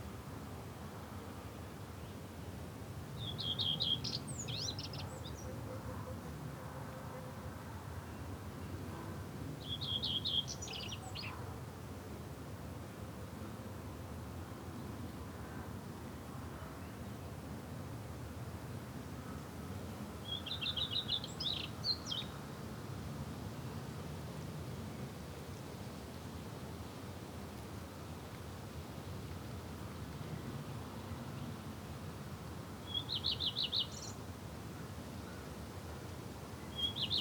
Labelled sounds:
Common Redstart (Phoenicurus phoenicurus)
- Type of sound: song